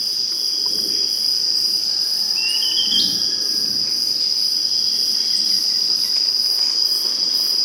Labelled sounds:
Peruvian Tyrannulet (Zimmerius viridiflavus)
- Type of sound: song
- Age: adult
- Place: Plataforma, San Martin, Peru
- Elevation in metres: 1600
- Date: 2022-11-08 17:00